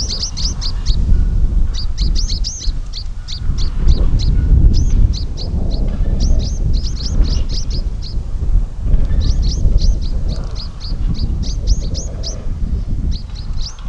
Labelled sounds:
Levaillant's Cisticola (Cisticola tinniens)
- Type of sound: call